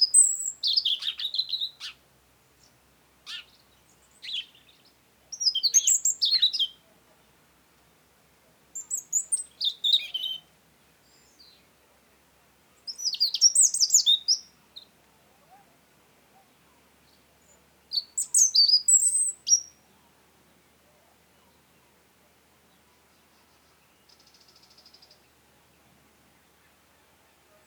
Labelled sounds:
European Robin (Erithacus rubecula)